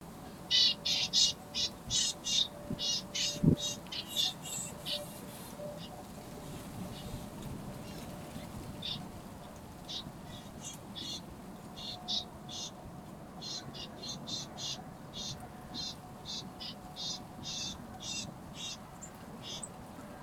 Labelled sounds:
Eurasian Reed Warbler (Acrocephalus scirpaceus)
- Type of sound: begging call
- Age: juvenile
- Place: Dahme-Spreewald (near Königs Wusterhausen), Brandenburg, Germany
- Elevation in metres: 40
- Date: 2017-07-30 07:16
- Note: family Association